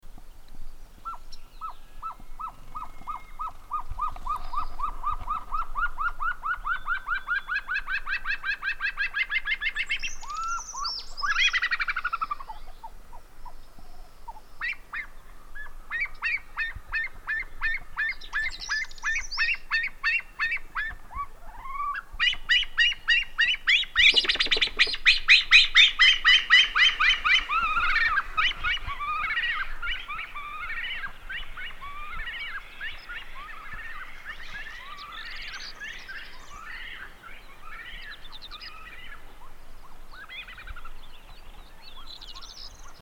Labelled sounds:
Altai Snowcock (Tetraogallus altaicus)
- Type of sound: flight call, song
- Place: Baga Bogt, Baruunbayan-Ulaan, Övörkhangai, Mongolia
- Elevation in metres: 2650
- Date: 2017-05-27 06:15
- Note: Song from ground followed by flight and calls with clear noise of wings during take-off